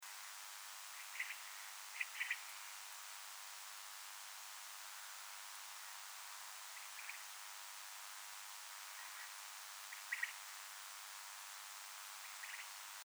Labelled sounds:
Common Quail (Coturnix coturnix)
- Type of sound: call, flight call, nocturnal flight call, song
- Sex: male
- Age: adult
- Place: Mortel, Mook en Middelaar, Limburg, Netherlands
- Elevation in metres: 20
- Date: 2020-05-26 02:17
- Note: Night recording